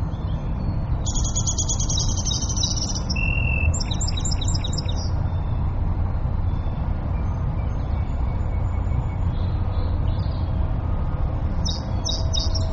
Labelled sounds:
Song Sparrow (Melospiza melodia)
- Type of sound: song